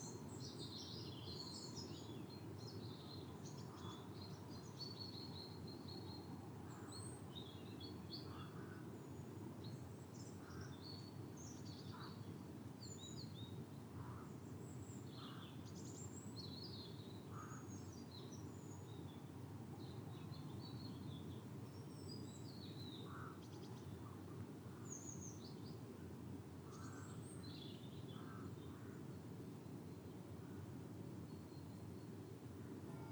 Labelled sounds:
Eurasian Blue Tit (Cyanistes caeruleus)
- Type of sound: call